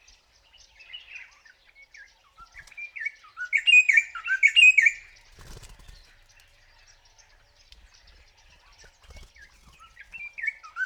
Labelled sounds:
White-browed Robin-Chat (Cossypha heuglini)
- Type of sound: song